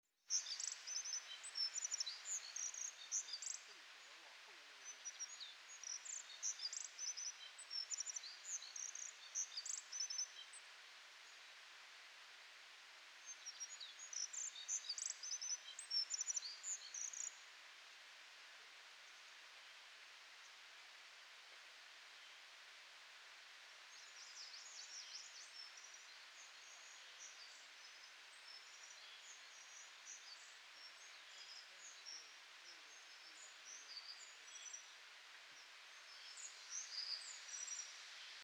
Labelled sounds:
Plumbeous Water Redstart (Phoenicurus fuliginosus)
- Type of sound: song
- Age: adult
- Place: 木鱼, Hubei Province Shen Nongjia NR, China
- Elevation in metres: 1400
- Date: 2023-05-12 08:03